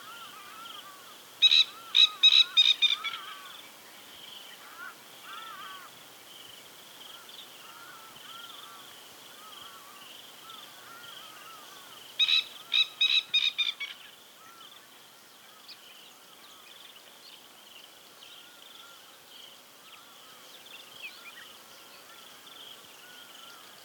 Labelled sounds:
Coqui Francolin (Campocolinus coqui)
- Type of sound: song